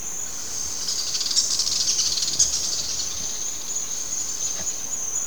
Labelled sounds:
Mottled Spinetail (Telacanthura ussheri)
- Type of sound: call
- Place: Ukami Forest, Udzungwa Mts, Iringa Region, Tanzania
- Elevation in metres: 1050
- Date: 2003-01-24 00:00
- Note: Was sitting on a huge rock (lowland tropical evergreen to semi evergreen forest) overlooking a shallow gorge watching (and recording) a feeding party - when suddenly a large size spinetail thunders through and vanish deeper into the forested gorge - possible to a nesting tree. Took some time to set the ID as the views were at best very brief. So calls are flight calls. Time of the day is early morning